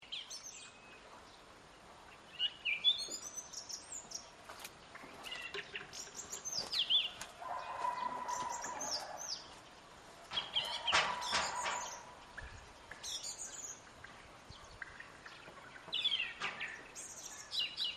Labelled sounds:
Song Thrush (Turdus philomelos)
- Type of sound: song
- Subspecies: philomelos
- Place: Toky, Pidvolochys'kyi district, Ternopil's'ka oblast, Ukraine
- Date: 2017-03-28 18:42